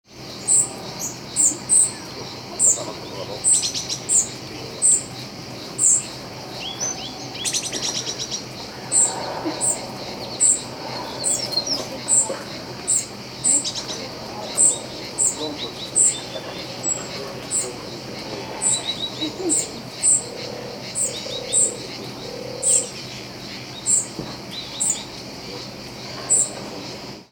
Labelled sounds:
Spotted Flycatcher (Muscicapa striata)
- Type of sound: call
- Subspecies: striata
- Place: Pag (near Novalja), Općina Novalja, Ličko-senjska županija, Croatia
- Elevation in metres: 10
- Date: 2021-08-15 07:00